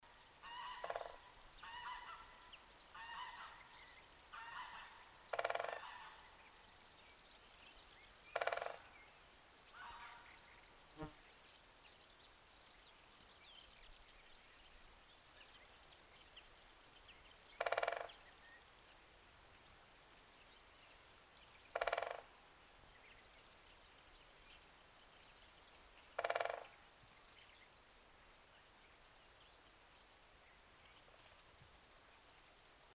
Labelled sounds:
Great Spotted Woodpecker (Dendrocopos major)
- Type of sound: drumming
- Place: Córdoba, Córdoba, Andalucía, Spain
- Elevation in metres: 550
- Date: 2017-11-15